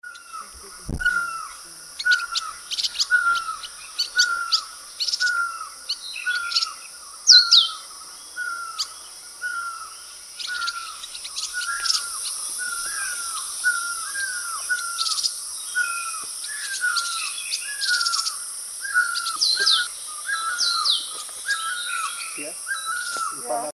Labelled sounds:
Striated Yuhina (Staphida castaniceps)
- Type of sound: call
- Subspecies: striata
- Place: Kaeng Krachan National Park, KM 26-29, Phetchaburi, Thailand
- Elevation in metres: 750
- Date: 2012-01-25
- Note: several birds moving through midcanopy above the road